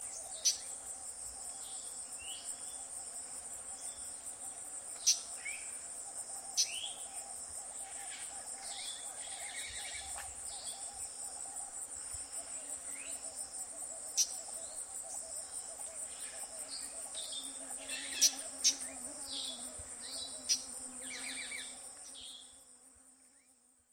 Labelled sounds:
Northern Red Bishop (Euplectes franciscanus)
- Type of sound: call
- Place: Foret classée des Deux Balé, Burkina Faso
- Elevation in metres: 260
- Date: 2017-10-20 10:00